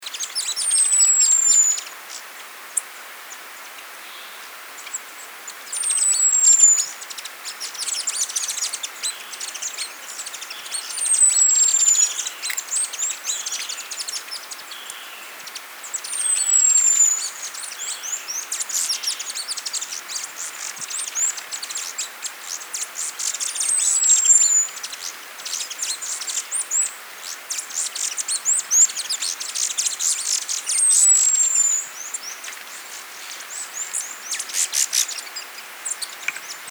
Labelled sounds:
Buff-breasted Mountain Tanager (Dubusia taeniata)
- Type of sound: song
- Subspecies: stictocephala
- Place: Bosque Unchog, Huanuco, Peru
- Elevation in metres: 3480
- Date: 2013-09-14 08:41
- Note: One of a very responsive pair